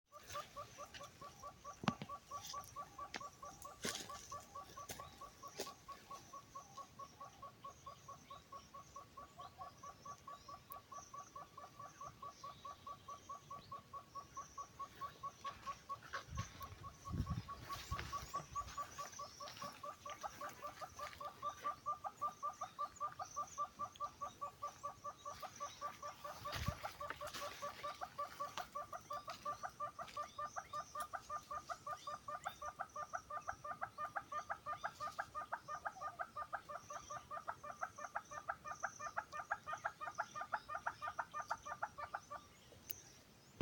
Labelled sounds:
Northern Red-billed Hornbill (Tockus erythrorhynchus)
- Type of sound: song
- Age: adult
- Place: Tumu, Sissala West, Upper West Region, Ghana
- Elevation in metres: 320
- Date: 2022-05-18 09:00